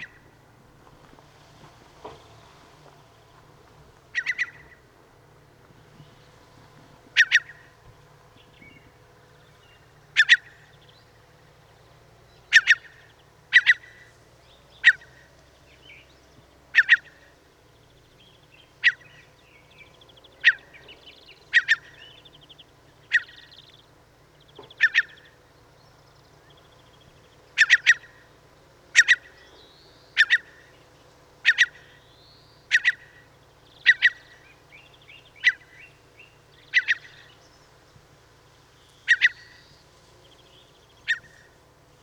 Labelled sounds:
Eurasian Curlew (Numenius arquata)
- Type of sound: alarm call